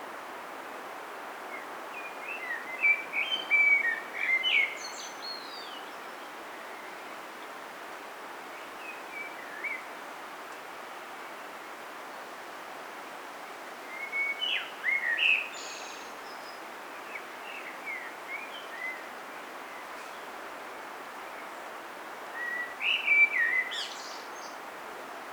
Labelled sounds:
Common Blackbird (Turdus merula)
- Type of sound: song